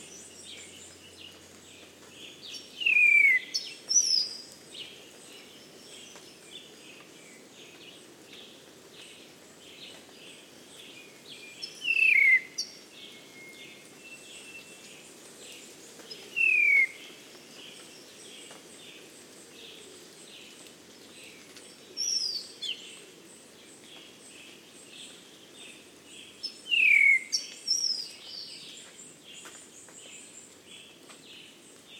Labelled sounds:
Grey Trembler (Cinclocerthia gutturalis)
- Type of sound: song